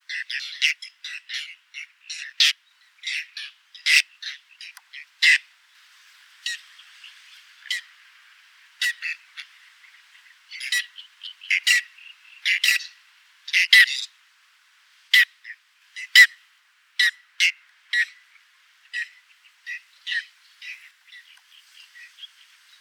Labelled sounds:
Whiskered Tern (Chlidonias hybrida)
- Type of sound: flight call
- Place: Comuna Sarichioi, Județul Tulcea, Romania
- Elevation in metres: 0
- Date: 2014-05-05 19:00